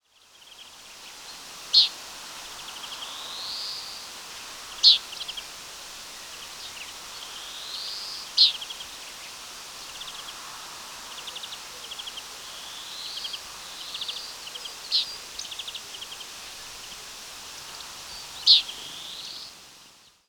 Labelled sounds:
Yellowhammer (Emberiza citrinella)
- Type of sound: call
- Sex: male
- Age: adult
- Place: Viborg, Viborg Municipality, Central Denmark Region, Denmark
- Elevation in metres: 40
- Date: 2023-03-26 17:36